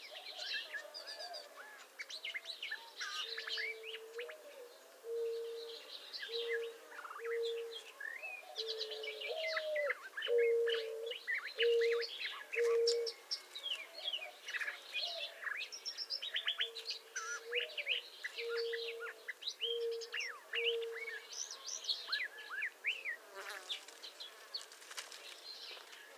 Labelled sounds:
Curve-billed Thrasher (Toxostoma curvirostre)